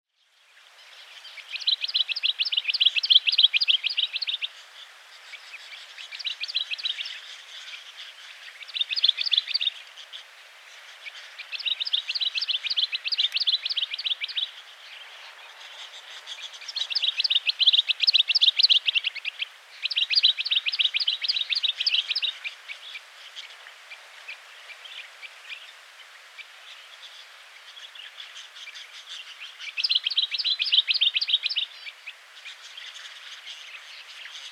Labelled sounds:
White-winged Triller (Lalage tricolor)
- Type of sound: song
- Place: Sturt NP, Olive Downs area, New South Wales, Australia
- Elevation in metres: 190
- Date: 2020-08-27 08:30